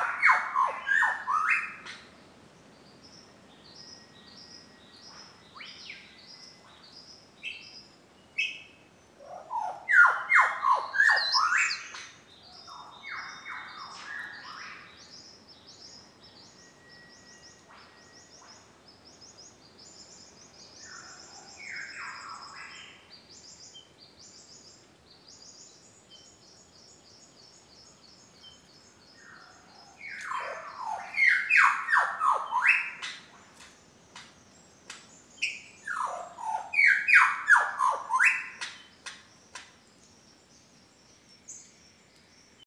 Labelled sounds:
Albert's Lyrebird (Menura alberti)
- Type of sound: song